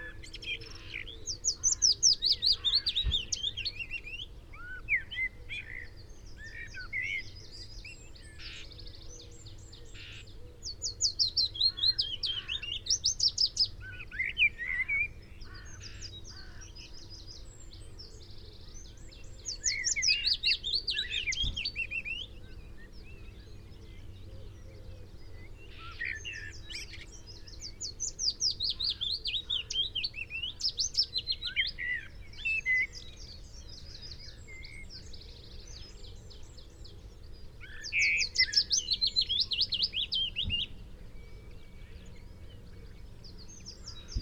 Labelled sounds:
Willow Warbler (Phylloscopus trochilus)
- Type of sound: song